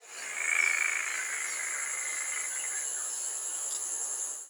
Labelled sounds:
Red-legged Crake (Rallina fasciata)
- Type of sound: subsong
- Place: Ulu Sembawang, Singapore
- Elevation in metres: 40
- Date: 2024-01-28 10:00